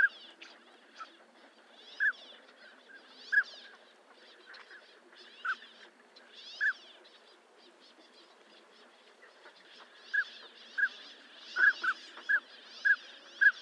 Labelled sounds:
Northern Pintail (Anas acuta)
- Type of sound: call